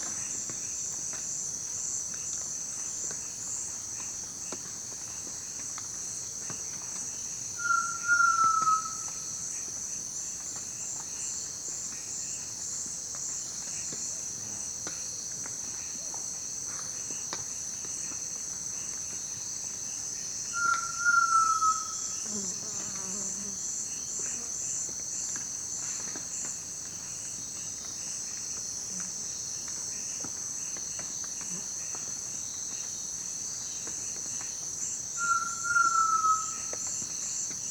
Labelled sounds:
Ochre-striped Antpitta (Grallaria dignissima)
- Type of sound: song